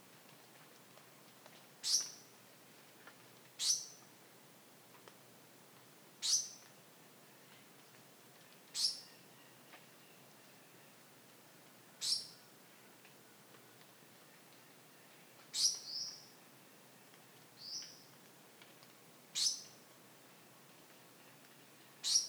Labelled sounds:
Black-cheeked Gnateater (Conopophaga melanops)
- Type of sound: song